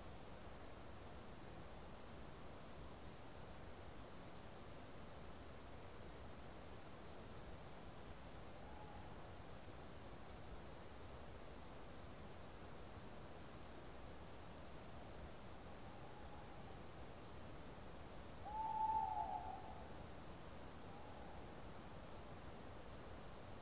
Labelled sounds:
Tawny Owl (Strix aluco)
- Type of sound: song